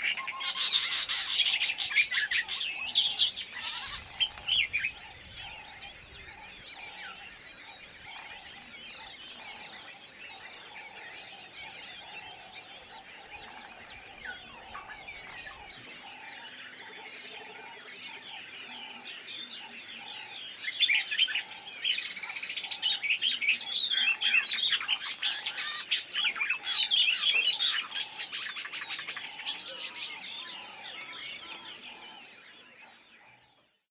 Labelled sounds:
Mocking Cliff Chat (Thamnolaea cinnamomeiventris)
- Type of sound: song